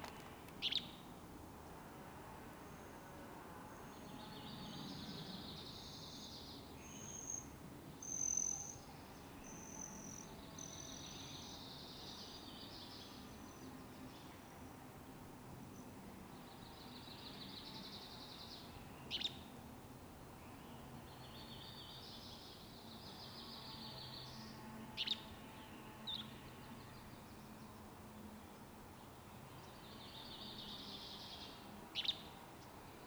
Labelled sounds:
American Grey Flycatcher (Empidonax wrightii)
- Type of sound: call
- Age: adult
- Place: Cibola National Forest, Cienega horse trail parking, New Mexico, United States
- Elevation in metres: 2200
- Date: 2023-05-04 10:30
- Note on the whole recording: Bird singing from low perch in brush on hillside